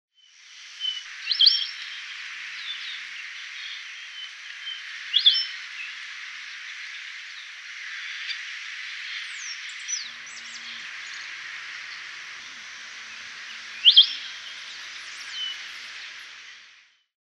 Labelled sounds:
Chilean Tinamou (Nothoprocta perdicaria)